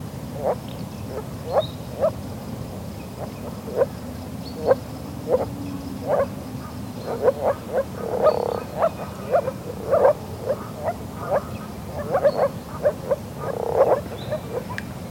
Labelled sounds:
Moor Frog (Rana arvalis)
- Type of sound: advertisement call
- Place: Arrondissement Antwerpen (near Kalmthout), Antwerp, Flanders, Belgium
- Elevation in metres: 10
- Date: 2021-03-03 09:00